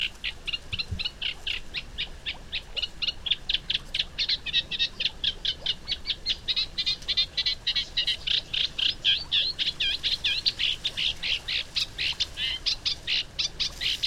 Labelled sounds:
Eurasian Reed Warbler (Acrocephalus scirpaceus)
- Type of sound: song, water in BG
- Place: Frossay, Loire-Atlantique, Pays de la Loire, France
- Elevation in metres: 0
- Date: 2017-06-04 08:30